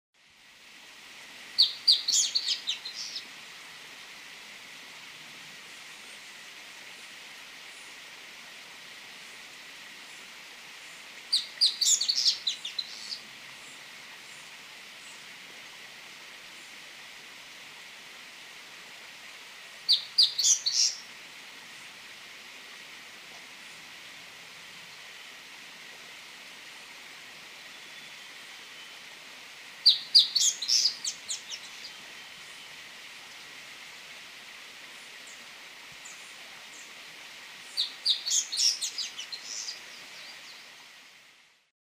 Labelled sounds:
Streak-headed Antbird (Drymophila striaticeps)
- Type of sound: duet
- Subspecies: striaticeps
- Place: Pichincha: 1-4 km SSW of Tandayapa, Ecuador
- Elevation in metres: 1900